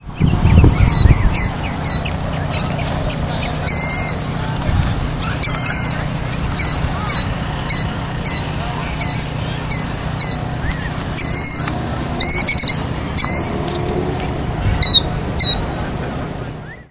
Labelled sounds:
Killdeer (Charadrius vociferus)
- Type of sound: alarm call
- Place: Sunset Park, Las Vegas, Nevada, United States
- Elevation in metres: 600
- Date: 2014-04-12 09:00
- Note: adult bird watching us and making alarm call to two sons near